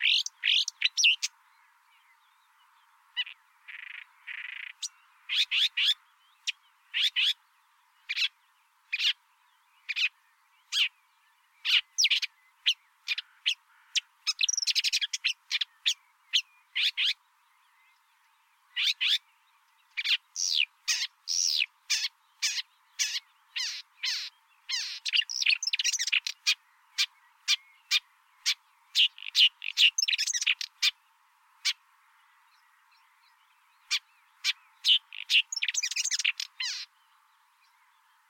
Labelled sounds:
Marsh Warbler (Acrocephalus palustris)
- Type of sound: song